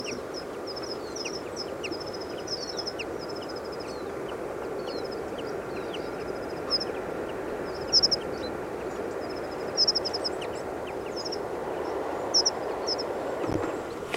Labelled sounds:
Dunnock (Prunella modularis)
- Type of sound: flight call
- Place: Carolles, Manche, Normandie, France
- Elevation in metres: 40
- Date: 2021-10-25 09:30